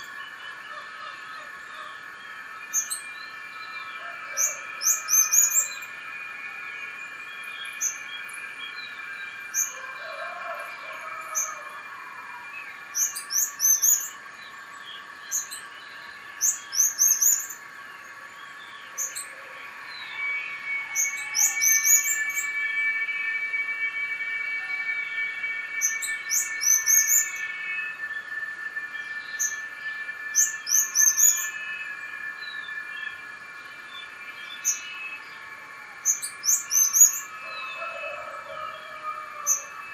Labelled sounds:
Crowned Slaty Flycatcher (Griseotyrannus aurantioatrocristatus)
- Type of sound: song